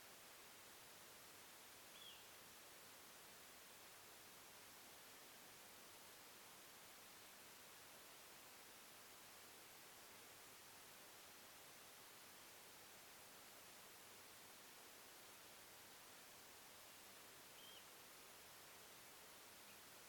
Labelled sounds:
Eurasian Oystercatcher (Haematopus ostralegus)
- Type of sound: flight call, nocturnal flight call
- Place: Wilhelminaoord, Westerveld, Drenthe, Netherlands
- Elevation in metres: 10
- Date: 2022-08-24 02:12